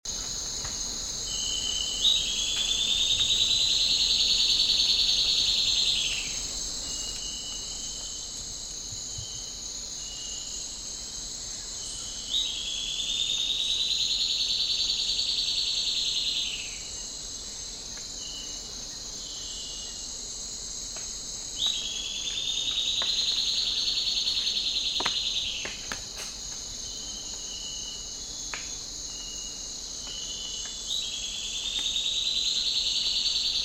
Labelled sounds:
Silvered Antbird (Sclateria naevia)
- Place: PNN Amacayacu, isla Mocagua al NW de Leticia, Selva de tierra firme, Colombia
- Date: 2001-10-12